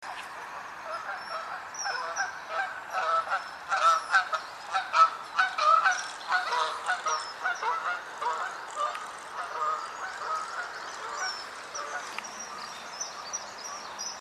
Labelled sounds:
Canada Goose (Branta canadensis)
- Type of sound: flight call
- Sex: female, male
- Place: Genneper Parken, Eindhoven, Noord-Brabant, Netherlands
- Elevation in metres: 20
- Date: 2020-03-16 07:38